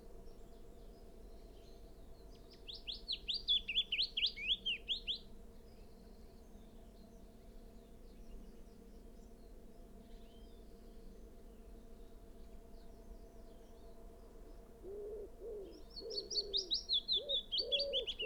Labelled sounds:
Willow Warbler (Phylloscopus trochilus)
- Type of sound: song